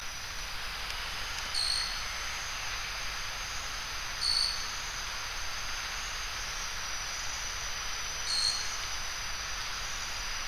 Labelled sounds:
Short-tailed Pygmy Tyrant (Myiornis ecaudatus)
- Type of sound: call, song
- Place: Carajás, Aguas Claras area, Pará, Brazil
- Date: 2005-01-13 07:45
- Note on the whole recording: ID certainty 100%. (Archiv. tape 353 side A track 26 seq. A)